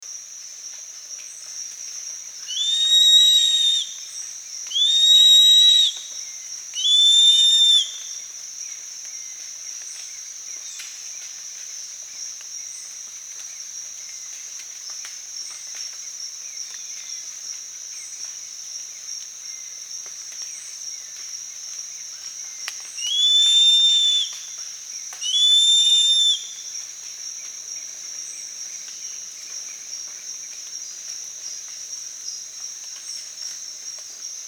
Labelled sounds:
Mantled Hawk (Pseudastur polionotus)
- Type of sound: song
- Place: Uruçuca, Uruçuca, Bahia, Brazil
- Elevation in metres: 150
- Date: 2021-01-22 06:30